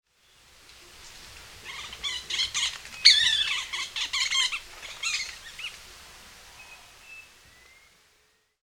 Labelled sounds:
Narrow-billed Woodcreeper (Lepidocolaptes angustirostris)
- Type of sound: call, song
- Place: Queimados, Rio de Janeiro, Brazil
- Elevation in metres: 60
- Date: 2020-08-23 11:41
- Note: 3 indivíduos interagindo de maneira aparentemente agressiva